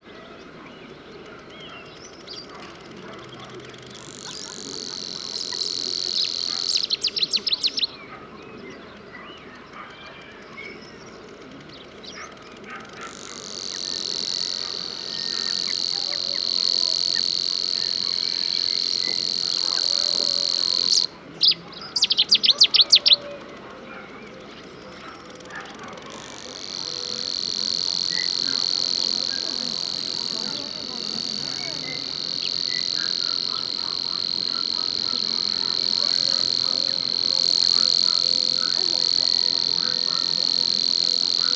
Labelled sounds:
Savi's Warbler (Locustella luscinioides)
- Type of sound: song
- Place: PO de Arrocampo, Saucedilla, Extremadura, Spain
- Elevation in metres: 260
- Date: 2013-04-07 11:10